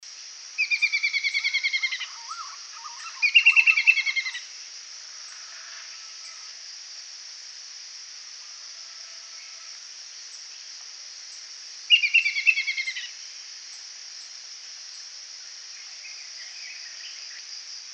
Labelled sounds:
White-throated Kingfisher (Halcyon smyrnensis)
- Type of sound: flight call, song
- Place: North Siberut, Kepulauan Mentawai, West Sumatra, Indonesia
- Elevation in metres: 50
- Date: 2019-08-23 06:14